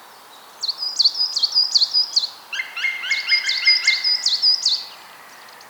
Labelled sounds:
Black Woodpecker (Dryocopus martius)
- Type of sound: flight call, song
- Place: Gemeinde Schlins (near Schlins), Feldkirch, Vorarlberg, Austria
- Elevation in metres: 550
- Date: 2021-03-06 11:15